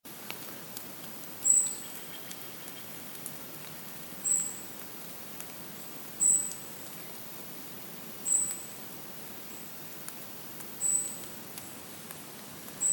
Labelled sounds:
Golden-crowned Kinglet (Regulus satrapa)
- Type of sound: call
- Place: Otis, Tillamook County, Oregon, United States
- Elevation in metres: 500
- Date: 2016-08-09 13:30
- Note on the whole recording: iPhone